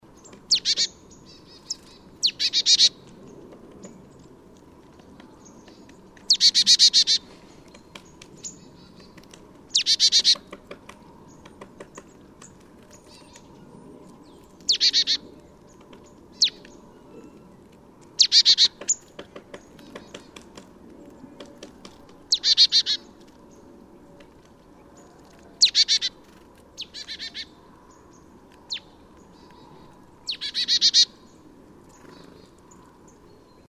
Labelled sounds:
Marsh Tit (Poecile palustris)
- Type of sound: alarm call
- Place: Secymin, Middle Vistula River, Poland
- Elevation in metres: 70
- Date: 2018-03-15 16:00